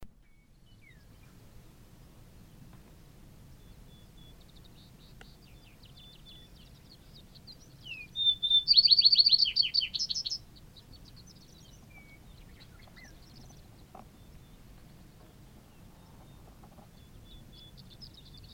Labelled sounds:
Vesper Sparrow (Pooecetes gramineus)
- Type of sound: song
- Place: Kevin Rim, Toole County, Montana, United States
- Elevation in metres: 1200
- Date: 2015-05-10 06:07